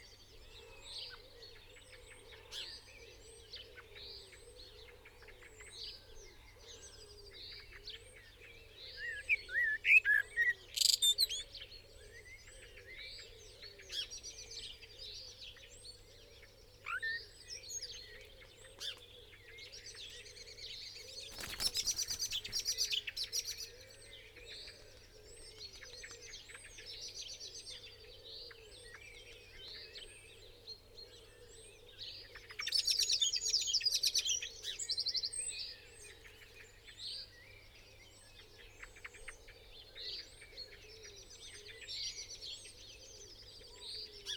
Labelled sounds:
Common Blackbird (Turdus merula)